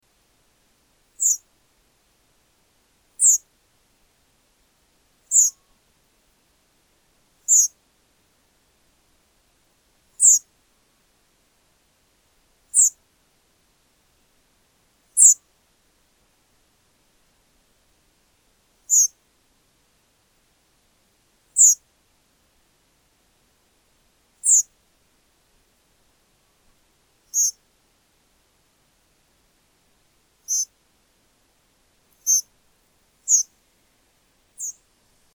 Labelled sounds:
Black-capped Tanager (Stilpnia heinei)
- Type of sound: call
- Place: RNA El Colibrí del Sol, Páramo de Frontino, Antioquia, Colombia
- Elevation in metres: 2500
- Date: 2011-06-21 09:00
- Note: natural vocalization; calls from a female bird, the last couple of calls in flight